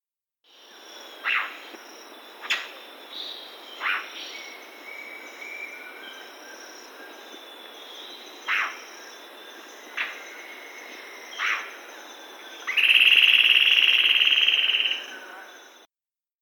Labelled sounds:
Chestnut-belted Gnateater (Conopophaga aurita)
- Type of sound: call, song
- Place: BDFFP, Amazonas state, Brazil
- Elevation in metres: 110